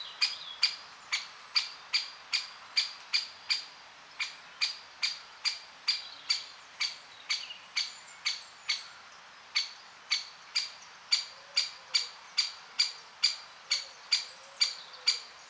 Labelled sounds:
Great Spotted Woodpecker (Dendrocopos major)
- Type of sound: call